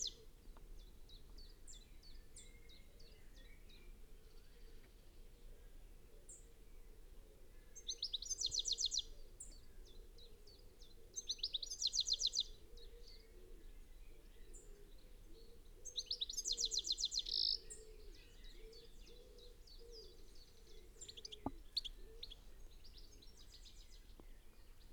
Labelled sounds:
European Goldfinch (Carduelis carduelis)
- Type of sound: song
- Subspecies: carduelis
- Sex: male
- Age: adult
- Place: Ryedale District (near West Lutton), North Yorkshire, England, United Kingdom
- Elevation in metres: 100
- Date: 2021-06-03 07:36